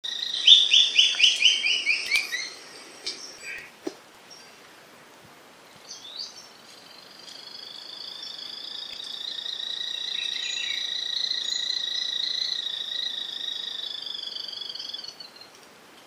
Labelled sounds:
Olivaceous Woodcreeper (Sittasomus griseicapillus)
- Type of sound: song
- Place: Britânia, Goiás, Brazil
- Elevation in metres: 280
- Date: 2018-08-25 9:58